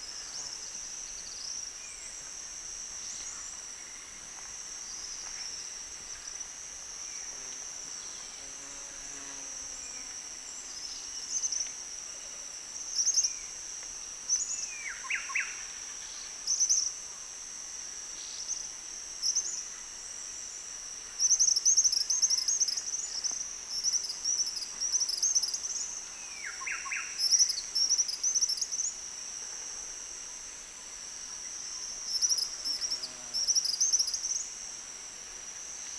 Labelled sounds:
Tropical Kingbird (Tyrannus melancholicus)
- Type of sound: song